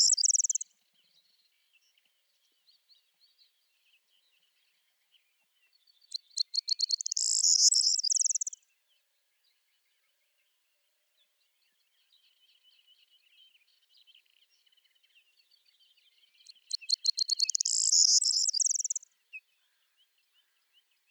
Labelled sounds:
Corn Bunting (Emberiza calandra)
- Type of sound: song